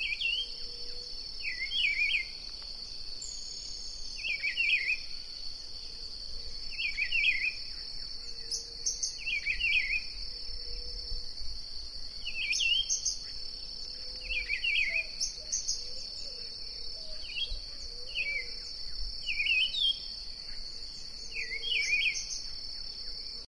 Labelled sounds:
Buff-throated Saltator (Saltator maximus)
- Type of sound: song